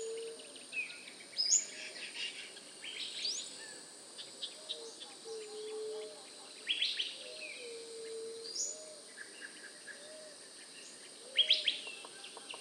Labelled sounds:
Pacific-slope Flycatcher (Empidonax difficilis)
- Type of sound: call